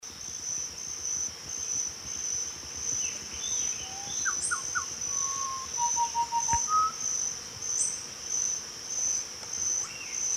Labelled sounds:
Rufous-and-white Wren (Thryophilus rufalbus)
- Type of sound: song
- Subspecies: cumanensis
- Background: Turdus flavipes (song), Pheugopedius rutilus (song), Pionus sordidus? (call)
- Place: Magdalena: San Lorenzo ridge, Sierra Nevada de Santa Marta, Colombia
- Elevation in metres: 1200
- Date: 2007-02-23 16:45
- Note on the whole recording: First song natural, rest after playback. Clearing in humid forest with coffee. Krabbe (2008) cut 2. Tape reference: B 538, -574, -585, -596, 614, -627